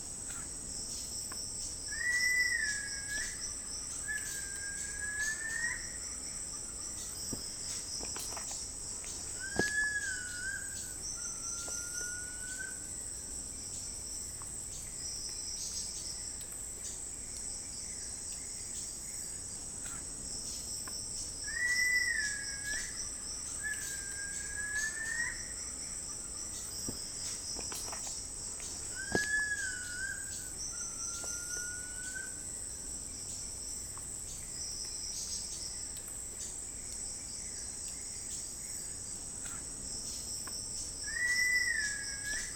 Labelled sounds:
Eastern Striolated Puffbird (Nystalus striolatus)
- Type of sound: song
- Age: adult
- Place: Ramal do BOPE -- Ponte sobre o rio das garças, Brazil
- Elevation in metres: 90
- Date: 2023-11-14 07:30